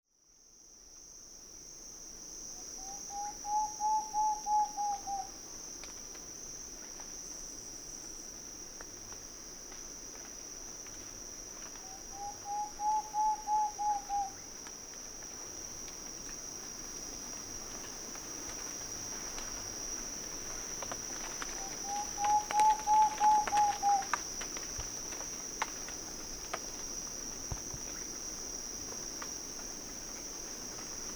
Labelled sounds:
Thrush-like Antpitta (Myrmothera campanisona)
- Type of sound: song
- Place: Ingi-Ande entrance trail, Orito, Putumayo, Colombia
- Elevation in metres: 1000
- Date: 2016-07-24 16:00